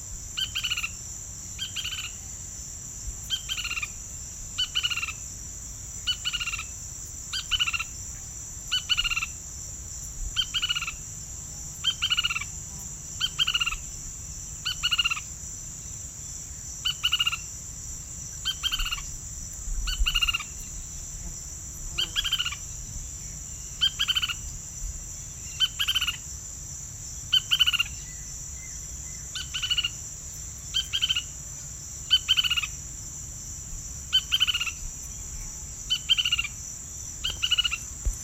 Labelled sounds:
Dark-breasted Spinetail (Synallaxis albigularis)
- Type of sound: song